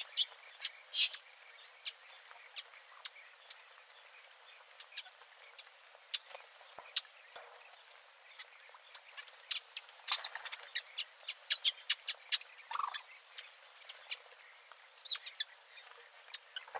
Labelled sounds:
Black-headed Weaver (Ploceus melanocephalus)